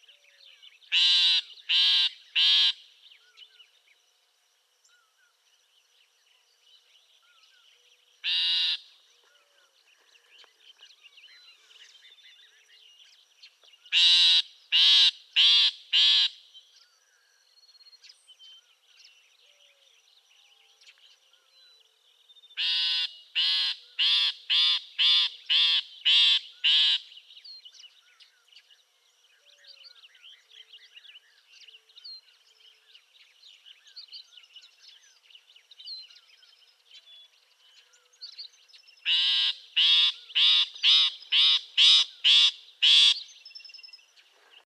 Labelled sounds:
Loggerhead Shrike (Lanius ludovicianus)
- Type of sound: dawn calling